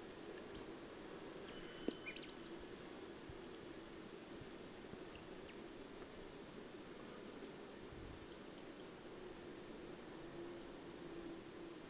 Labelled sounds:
Hazel Grouse (Tetrastes bonasia)